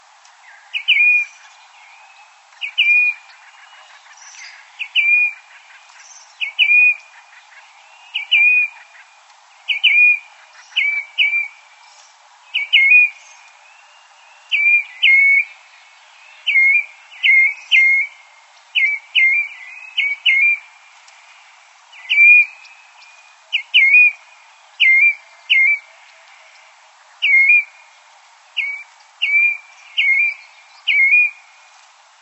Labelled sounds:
Blue-naped Mousebird (Urocolius macrourus)
- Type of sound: call
- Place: Msosa Campsite, Msosa Stream, Tanzania
- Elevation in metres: 600
- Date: 2010-08-23 07:36